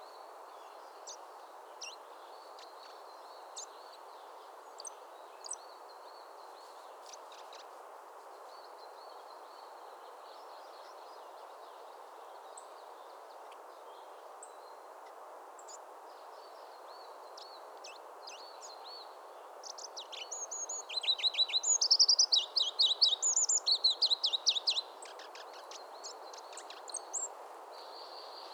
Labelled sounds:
Pallas's Leaf Warbler (Phylloscopus proregulus)
- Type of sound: song